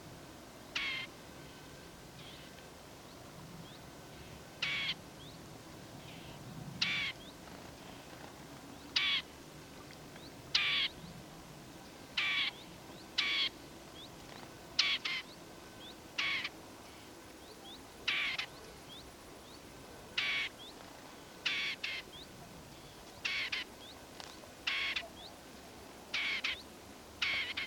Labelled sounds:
Dartford Warbler (Curruca undata)
- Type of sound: call
- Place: Beaumont Saint-Cyr, Vienne, Nouvelle-Aquitaine, France
- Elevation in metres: 130
- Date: 2019-08-21 22:00